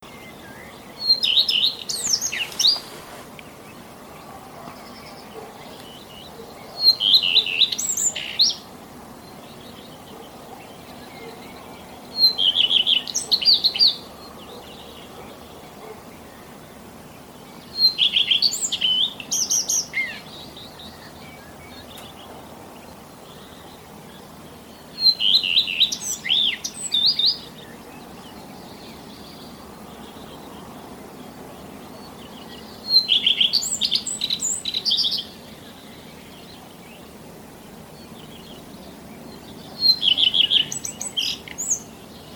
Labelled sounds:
Common Redstart (Phoenicurus phoenicurus)
- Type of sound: song
- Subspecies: phoenicurus
- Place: Kuligow, Mazowieckie region, Poland
- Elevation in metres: 60
- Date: 2009-05-02 04:10